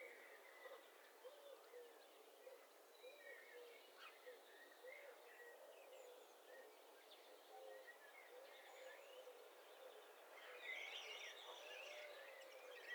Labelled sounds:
Common Blackbird (Turdus merula)